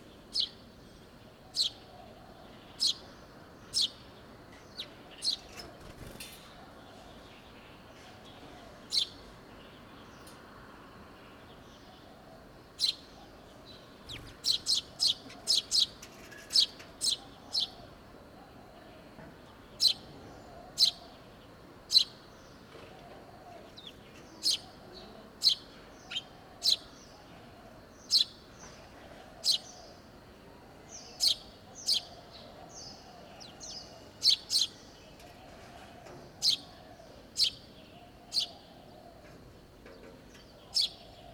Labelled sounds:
Eurasian Tree Sparrow (Passer montanus)
- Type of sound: call